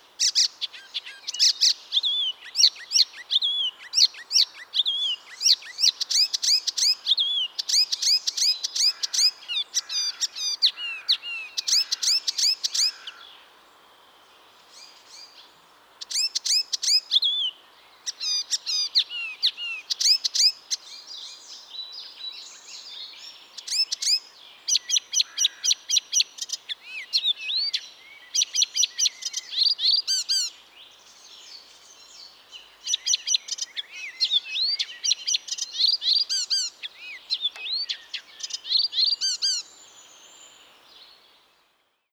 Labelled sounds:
Icterine Warbler (Hippolais icterina)
- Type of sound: song